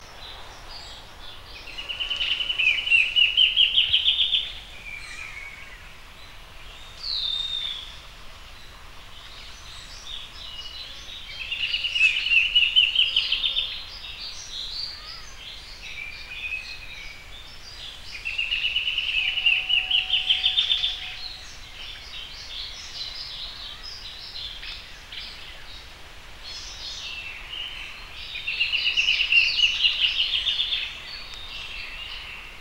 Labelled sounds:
Dusky Antbird (Cercomacroides tyrannina)
- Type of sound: song
- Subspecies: crepera
- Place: Bonampak, Chiapas, Mexico
- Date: 2003-04-10 11:00
- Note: ID certainty 100%. (Archiv. tape 165 side A track 22 seq. A)